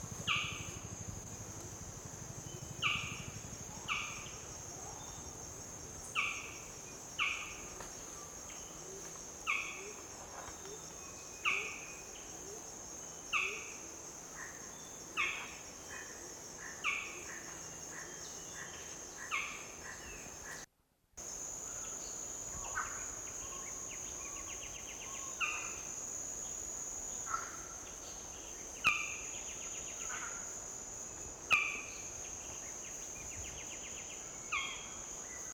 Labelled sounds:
Magnificent Bird-of-paradise (Diphyllodes magnificus)
- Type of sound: call